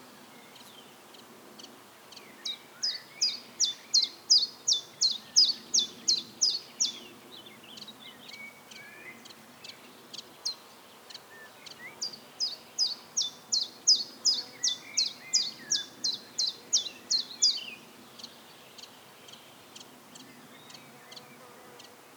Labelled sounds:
Common Chiffchaff (Phylloscopus collybita)
- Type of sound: song